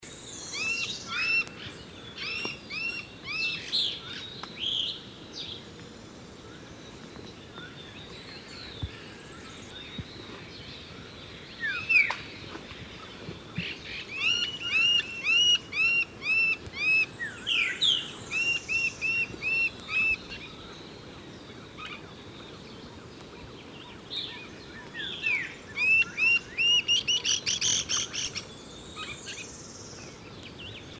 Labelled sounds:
Sooty-crowned Flycatcher (Myiarchus phaeocephalus)
- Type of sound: call
- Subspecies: phaeocephalus
- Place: Loja: Tambo Negro 10 km E Macará, Ecuador
- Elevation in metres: 650
- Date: 1991-02-05 06:45